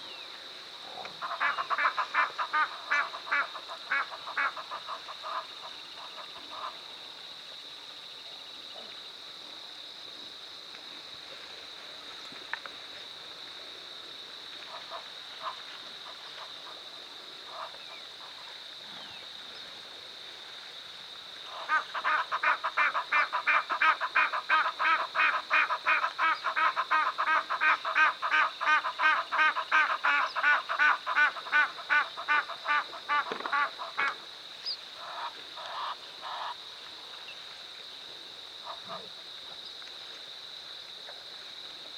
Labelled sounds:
Egyptian Goose (Alopochen aegyptiaca)
- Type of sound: call